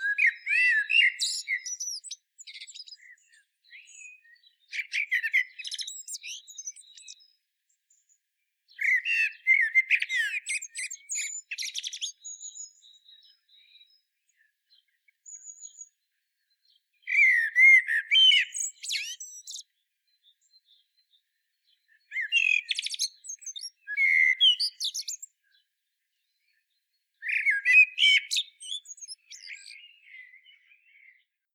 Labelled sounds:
Common Blackbird (Turdus merula)
- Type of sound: song